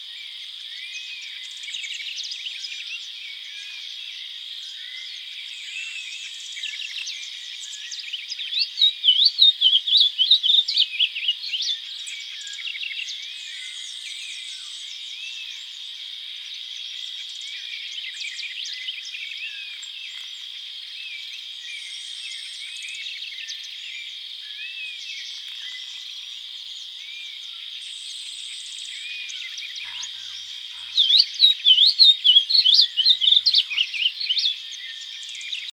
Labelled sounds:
Grey-crowned Yellowthroat (Geothlypis poliocephala)
- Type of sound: song